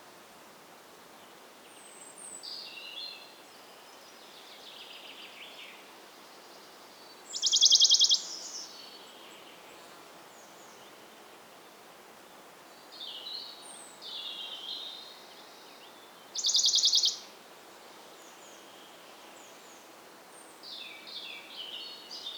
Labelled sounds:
Western Bonelli's Warbler (Phylloscopus bonelli)
- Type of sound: song